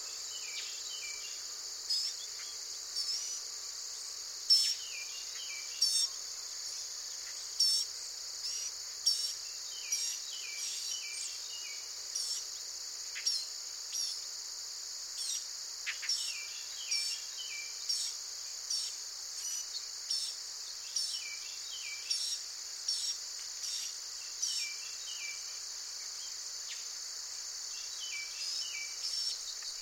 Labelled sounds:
Northern Mockingbird (Mimus polyglottos)